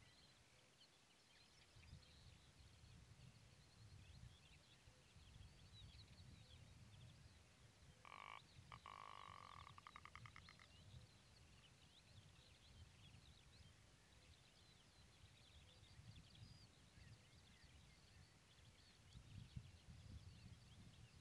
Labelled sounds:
Rock Ptarmigan (Lagopus muta)
- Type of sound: song